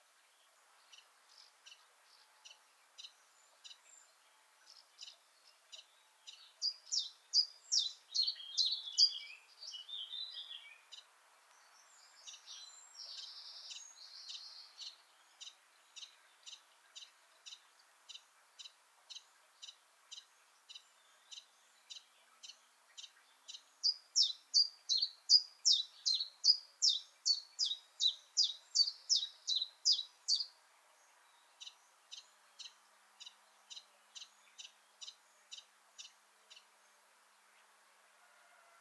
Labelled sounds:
Common Chiffchaff (Phylloscopus collybita)
- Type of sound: song